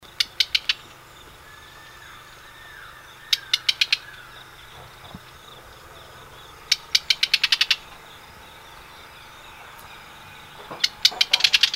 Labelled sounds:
Malagasy Brush Warbler (Nesillas typica)
- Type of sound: call
- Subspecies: typica
- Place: Mananara Lodge, Anjozorobe, Madagascar
- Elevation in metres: 1300
- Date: 2013-12-15 06:30